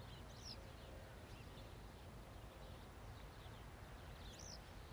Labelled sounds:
Western Yellow Wagtail (Motacilla flava)
- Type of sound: flight call
- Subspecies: feldegg
- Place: Yeroskipou, Paphos, Cyprus
- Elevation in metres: 0
- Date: 2023-04-16 06:30